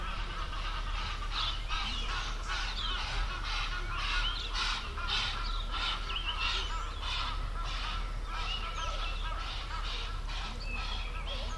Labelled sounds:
Egyptian Goose (Alopochen aegyptiaca)
- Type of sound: call
- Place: Cradock, Eastern Cape, South Africa
- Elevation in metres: 1000
- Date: 2014-08-11 09:30